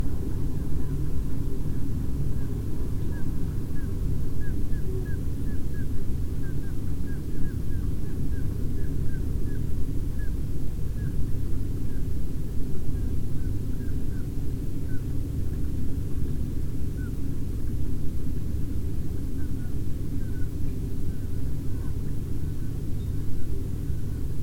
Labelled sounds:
Common Scoter (Melanitta nigra)
- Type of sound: nocturnal flight call
- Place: Great Britain (near Filey), North Yorkshire, England, United Kingdom
- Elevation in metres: 40
- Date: 2021-04-07 02:30